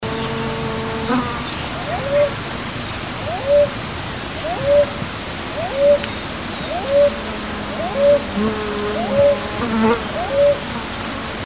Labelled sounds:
Ecuadorian Ground Dove (Columbina buckleyi)
- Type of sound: song
- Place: Santa Elena: Laguna La Tapada, Ecuador
- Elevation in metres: 340
- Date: 2018-04-27 10:15